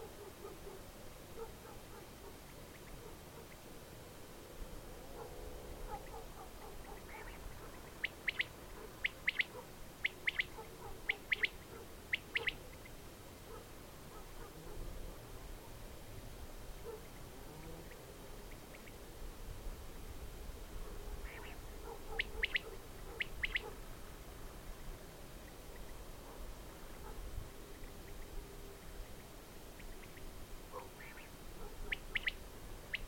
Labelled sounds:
Common Quail (Coturnix coturnix)
- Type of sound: song